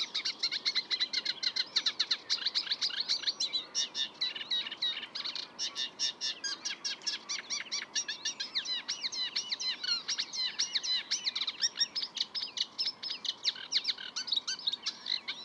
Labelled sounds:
Eurasian Reed Warbler (Acrocephalus scirpaceus)
- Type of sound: song